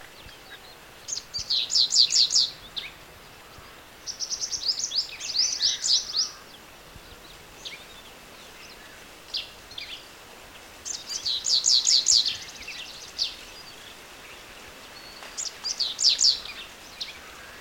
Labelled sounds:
Grey-breasted Prinia (Prinia hodgsonii)
- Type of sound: song
- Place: Sasan, Junagadh, Gujarat, India
- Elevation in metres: 150
- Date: 2012-02-14 11:40